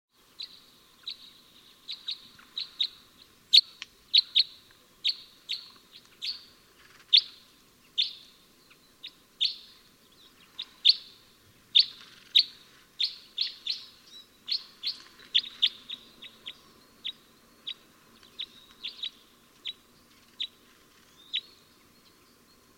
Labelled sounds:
Red Crossbill (Loxia curvirostra)
- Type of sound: call, song
- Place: Fröstorp, Tibro, Västergötland, Sweden
- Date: 2010-03-27 09:19